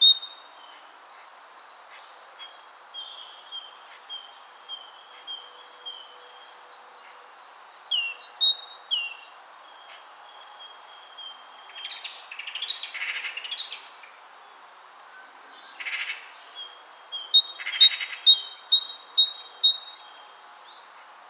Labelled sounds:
Great Tit (Parus major)
- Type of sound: song